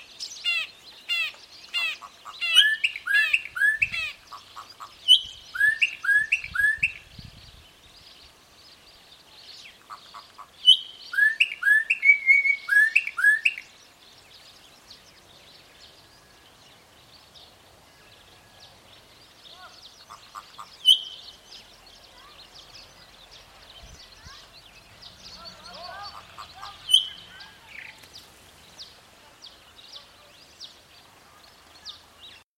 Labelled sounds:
Bokmakierie (Telophorus zeylonus)